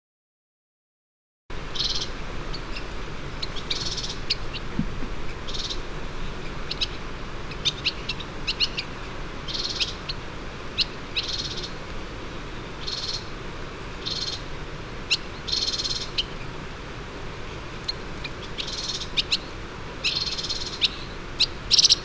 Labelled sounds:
Indochinese Yuhina (Staphida torqueola)
- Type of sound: call, calls from feeding fock
- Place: forest at summit of Bach Ma National Park, Vietnam
- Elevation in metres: 1300
- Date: 2017-02-16 06:25